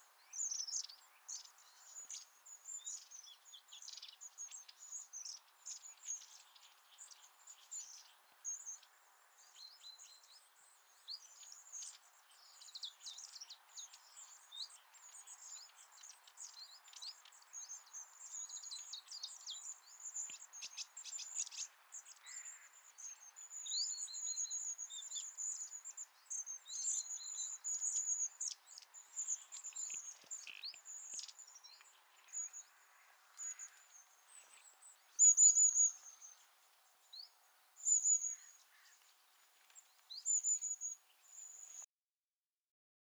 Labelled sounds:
Long-tailed Tit (Aegithalos caudatus)
- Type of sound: call